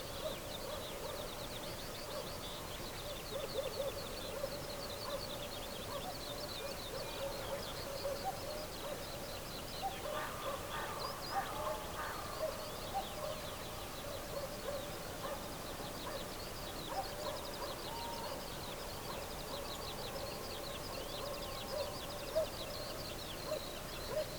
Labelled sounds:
Eurasian Skylark (Alauda arvensis)
- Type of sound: song